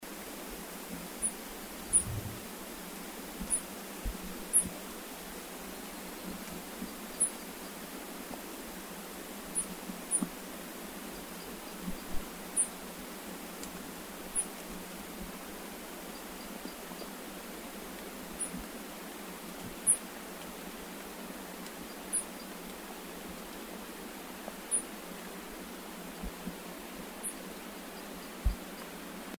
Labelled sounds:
Uniform Finch (Haplospiza unicolor)
- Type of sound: call
- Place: Serra do Mar State Park. Curucutú, Brazil
- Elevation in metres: 800
- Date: 2011-03-10 06:00